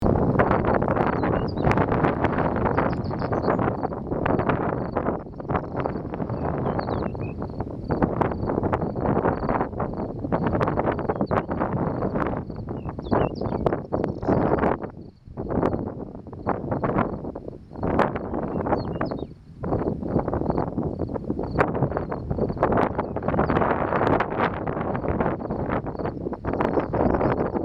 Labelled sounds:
Whinchat (Saxicola rubetra)
- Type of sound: song
- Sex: male
- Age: adult
- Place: Toky, Pidvolochys'kyi district, Ternopil's'ka oblast, Ukraine
- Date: 2022-05-15 17:42